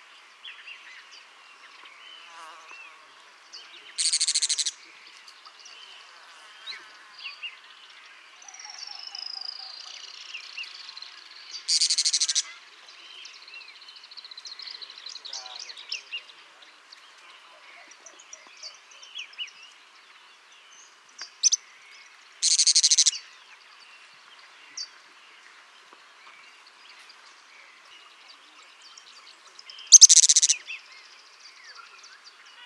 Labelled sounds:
Plain-mantled Tit-Spinetail (Leptasthenura aegithaloides)
- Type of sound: call